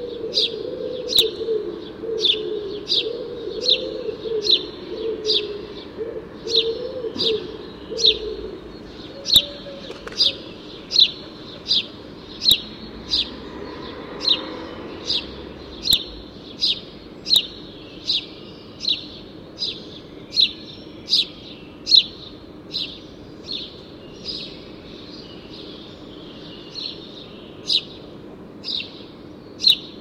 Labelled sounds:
House Sparrow (Passer domesticus)
- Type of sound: call